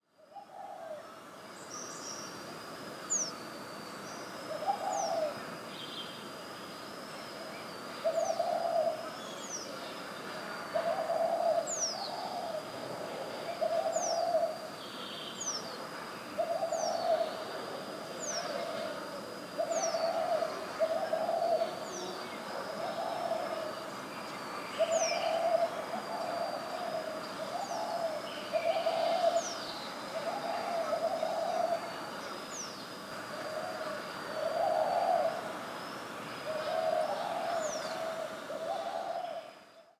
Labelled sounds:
Chinese Penduline Tit (Remiz consobrinus)
- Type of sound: call
- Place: Tianlin Community, Shanghai, China
- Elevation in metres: 10
- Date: 2022-11-02 10:14